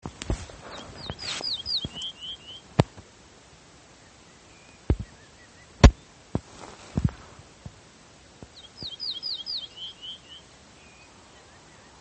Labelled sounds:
Ortolan Bunting (Emberiza hortulana)
- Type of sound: song
- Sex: male
- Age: adult
- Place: Fagersta Municipality, Västmanlands län, Sweden
- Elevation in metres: 130
- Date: 2020-05-18 06:00